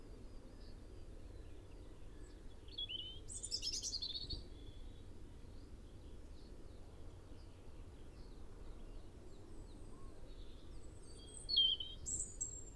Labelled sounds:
European Robin (Erithacus rubecula)
- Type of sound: song
- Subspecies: melophilus
- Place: Ryedale District (near Helperthorpe), North Yorkshire, England, United Kingdom
- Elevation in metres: 80
- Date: 2022-03-19 08:00